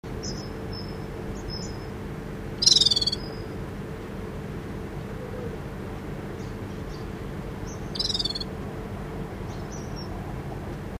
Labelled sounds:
Red-fronted Serin (Serinus pusillus)
- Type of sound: call
- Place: Uludag, Turkey
- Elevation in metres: 1880
- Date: 2008-09-30 12:30
- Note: calls of a small (family) flock feeding on ground